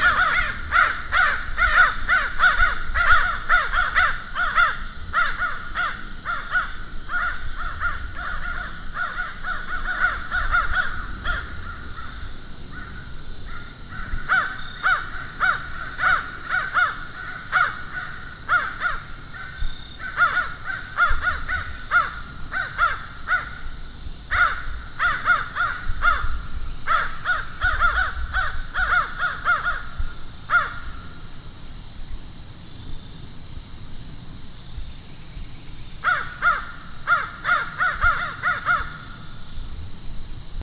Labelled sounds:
American Crow (Corvus brachyrhynchos)
- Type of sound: call